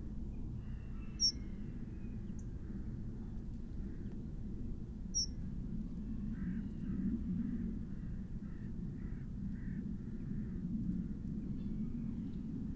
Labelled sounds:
Dunnock (Prunella modularis)
- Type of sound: call